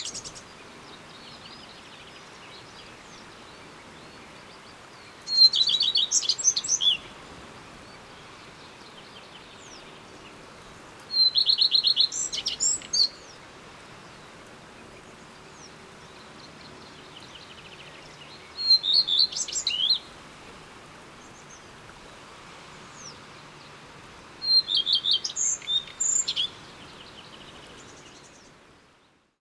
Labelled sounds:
Common Redstart (Phoenicurus phoenicurus)
- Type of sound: song